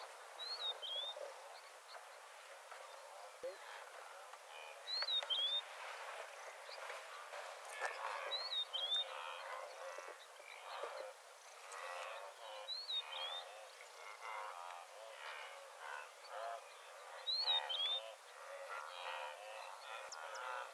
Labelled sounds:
Rufous-naped Lark (Mirafra africana)
- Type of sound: call
- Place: Bariadi, Shinyanga Region, Tanzania
- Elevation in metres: 1600
- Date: 2018-06-11 11:00